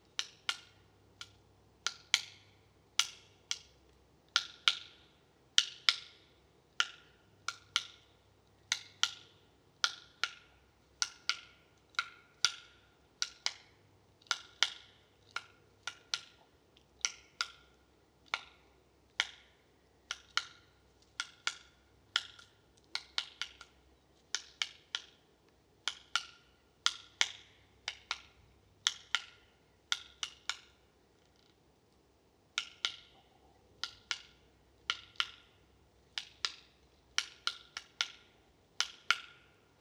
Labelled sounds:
Black Woodpecker (Dryocopus martius)
- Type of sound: pecking